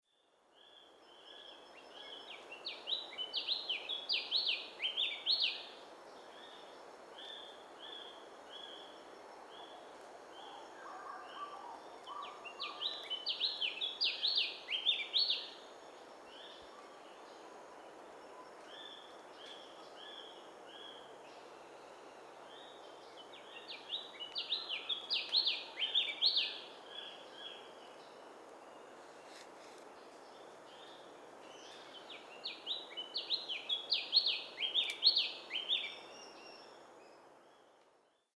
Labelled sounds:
Fairy Gerygone (Gerygone palpebrosa)
- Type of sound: song
- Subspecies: personata
- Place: Cape Tribulation, Queensland, Australia
- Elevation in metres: 20
- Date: 2015-08-16 06:00